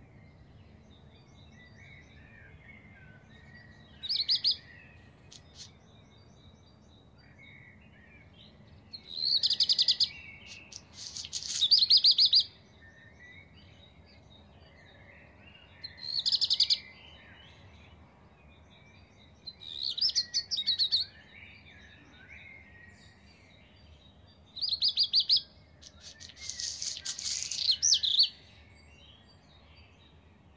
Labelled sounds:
Black Redstart (Phoenicurus ochruros)
- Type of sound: song